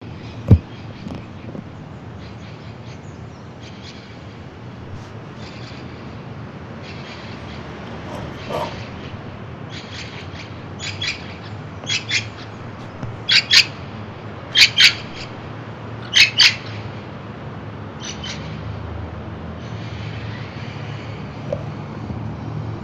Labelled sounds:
Orange-winged Amazon (Amazona amazonica)
- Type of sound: flight call
- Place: Chacao, Chacao, Distrito Capital, Venezuela
- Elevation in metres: 850
- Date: 2023-03-28 06:00